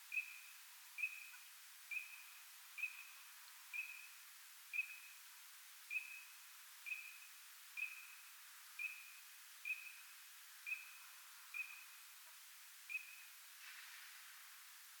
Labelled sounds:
Eurasian Teal (Anas crecca)
- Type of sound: call, flight call, nocturnal flight call
- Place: Ambazac, Haute-Vienne, Nouvelle-Aquitaine, France
- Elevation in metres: 360
- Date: 2021-04-12 22:30